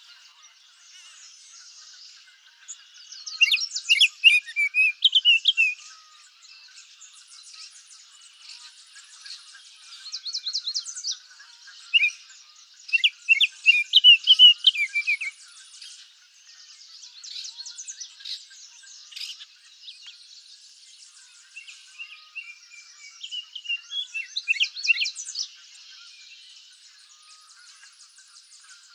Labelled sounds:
Baltimore Oriole (Icterus galbula)
- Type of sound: subsong